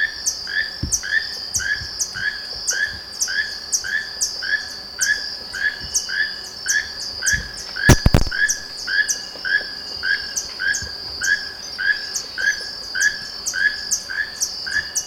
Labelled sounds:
Keel-billed Toucan (Ramphastos sulfuratus)
- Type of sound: song